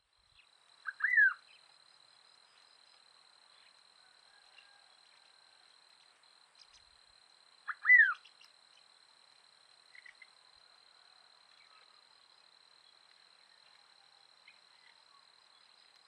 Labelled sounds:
Chestnut-capped Babbler (Timalia pileata)
- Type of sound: song
- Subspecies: smithi
- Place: Nong Khamsen wetland, Vientiane Prefecture, Laos
- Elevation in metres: 170
- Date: 2021-01-03 08:30